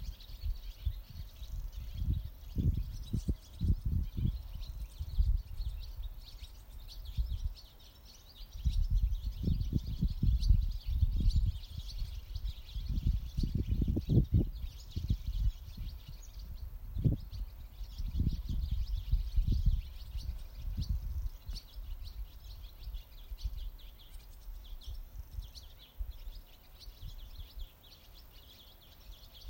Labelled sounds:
Barn Swallow (Hirundo rustica)
- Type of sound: call